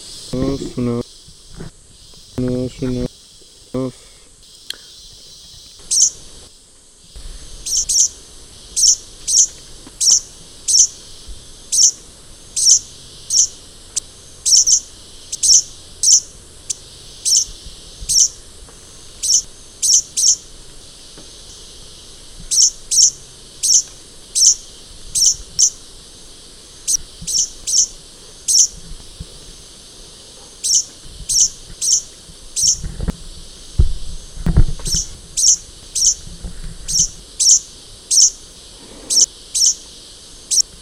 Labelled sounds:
Long-billed Hermit (Phaethornis longirostris)
- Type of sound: song